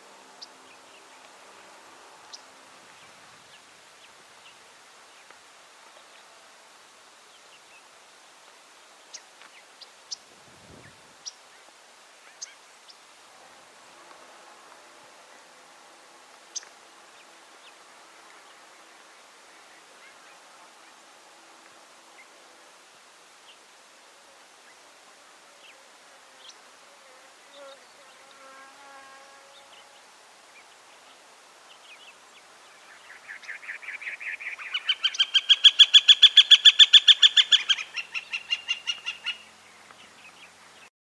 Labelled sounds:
Gilded Flicker (Colaptes chrysoides)